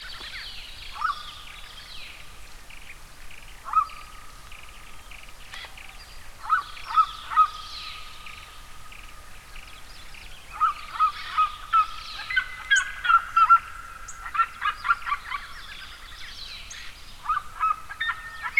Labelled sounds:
Red-legged Seriema (Cariama cristata)
- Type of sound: song
- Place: Chapada dos Guimaraes, Mato Grosso, Brazil
- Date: 2005-07-20 07:00
- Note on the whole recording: ID certainty 100%. (Archiv. tape 371 side B track 32 seq. C)